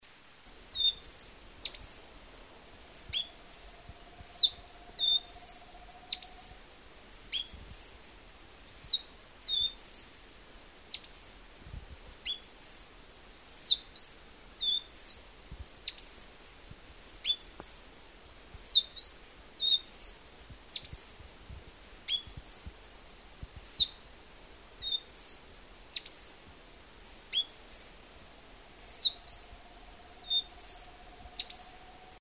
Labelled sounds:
Grey-browed Brushfinch (Arremon assimilis)
- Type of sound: song
- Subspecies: assimilis
- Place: Yanacocha Reserve, Pichincha, Ecuador
- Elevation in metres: 3500
- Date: 2002-12-30 07:00